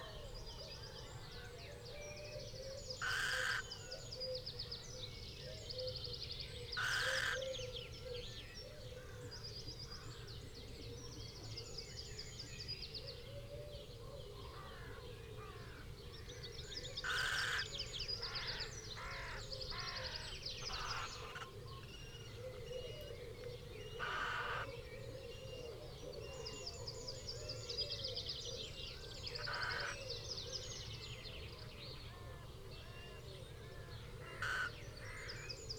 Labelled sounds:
Little Owl (Athene noctua)
- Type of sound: call